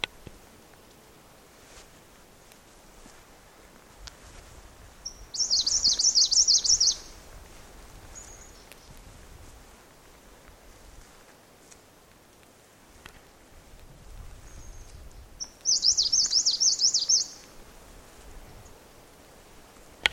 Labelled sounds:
Blyth's Leaf Warbler (Phylloscopus reguloides)
- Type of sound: call, song
- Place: Mawphlang Dam approach road, East Khasi Hills, Meghalaya, India
- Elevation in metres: 1800
- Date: 2014-02-24 09:30
- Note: Very common and vocal in the area. One of the most common vocalizations in the soundtrack of the area